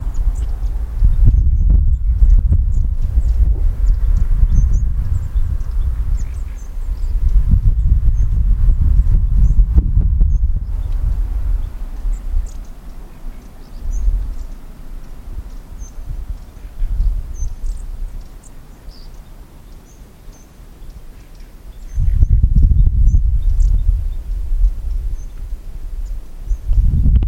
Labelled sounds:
Black-throated Bushtit (Aegithalos concinnus)
- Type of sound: call
- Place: Hehuanshan North Peak Trail, Hualien County, Taiwan
- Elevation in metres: 2900
- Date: 2022-08-29 17:00